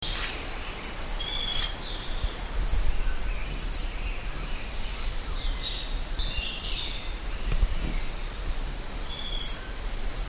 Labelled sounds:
Scale-throated Hermit (Phaethornis eurynome)
- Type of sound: call
- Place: RPPN Prima Luna, Nova Trento, Santa Catarina, Brazil
- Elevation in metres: 550
- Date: 2010-01-20